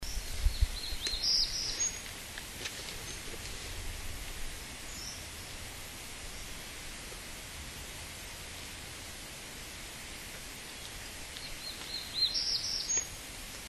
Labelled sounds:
Townsend's Warbler (Setophaga townsendi)
- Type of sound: song
- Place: Hakai, Calvert Island, BC, Canada
- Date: 2012-06-15 09:00